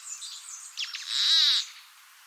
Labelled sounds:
Peruvian Plantcutter (Phytotoma raimondii)
- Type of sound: call
- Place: Bosques del Pómac, Ferreñafe, Lambayeque, Peru
- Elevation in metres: 70
- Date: 2015-07-06 15:00